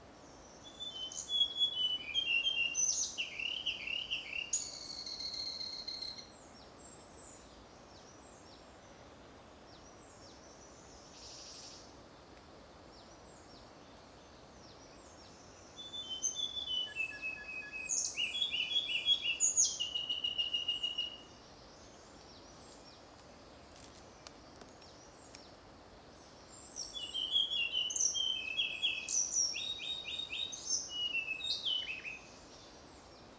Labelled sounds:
Chinese Blue Flycatcher (Cyornis glaucicomans)
- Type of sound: song
- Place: Dashiba, Longcanggou, Ya'an, Sichuan, China
- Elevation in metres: 1500
- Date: 2022-06-10 9:05